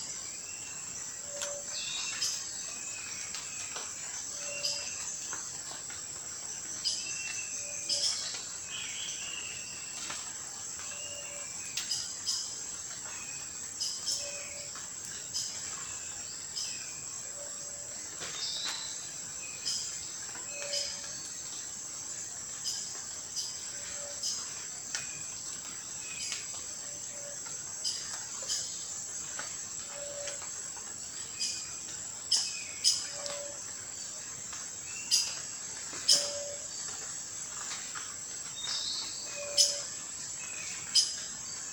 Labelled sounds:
Blue-black Grosbeak (Cyanoloxia cyanoides)
- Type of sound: call